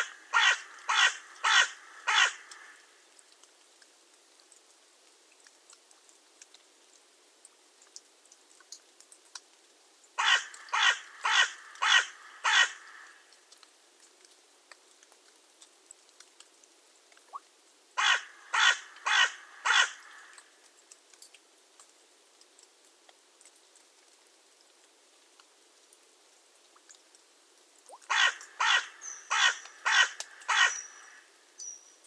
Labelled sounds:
Hooded Crow (Corvus cornix)
- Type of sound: call